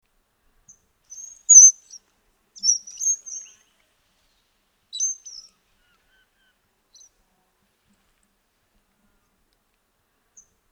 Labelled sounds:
Turquoise Parrot (Neophema pulchella)
- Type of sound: call
- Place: Binya State Forest--Wattle Dam, New South Wales, Australia
- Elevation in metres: 180
- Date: 2016-01-11 20:00
- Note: calls from a single bird flying from a tall tree towards a small, drying pond in the middle of dry, open woodland